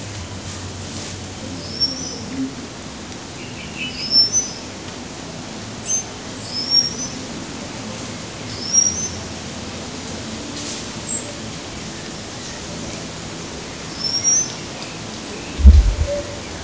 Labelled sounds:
Buff-throated Purpletuft (Iodopleura pipra)
- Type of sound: call
- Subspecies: leucopygia
- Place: Rio Cabelo, João Pessoa, Paraíba, Brazil
- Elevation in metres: 30
- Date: 2017-01-15 11:19
- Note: There was a lot of background noise and the bird was far away!